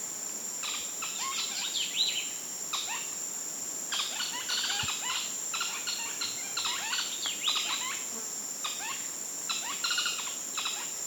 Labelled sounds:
Olive-backed Foliage-gleaner (Automolus infuscatus)
- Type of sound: call